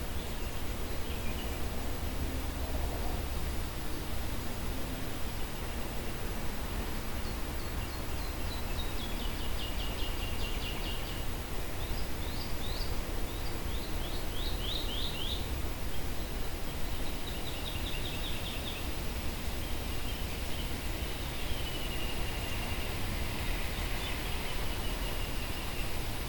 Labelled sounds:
Woodlark (Lullula arborea)
- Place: O Morrazo (near Marín), Pontevedra, Galicia, Spain
- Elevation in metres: 420
- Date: 2023-05-13 12:10
- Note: Hi! What can be? Thank you very much